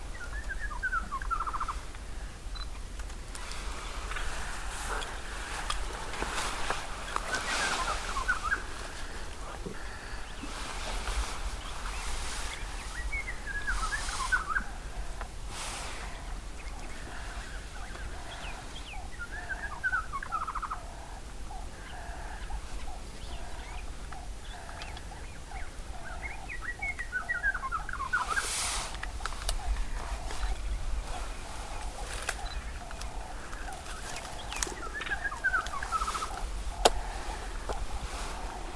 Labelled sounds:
Rockrunner (Achaetops pycnopygius)
- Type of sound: song
- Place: Kunene Region, Namibia
- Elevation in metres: 1300
- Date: 2016-10-09 06:30